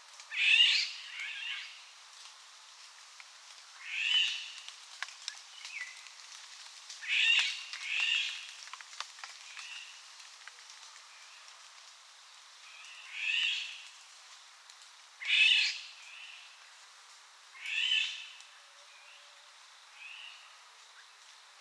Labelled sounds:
Eurasian Golden Oriole (Oriolus oriolus)
- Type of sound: call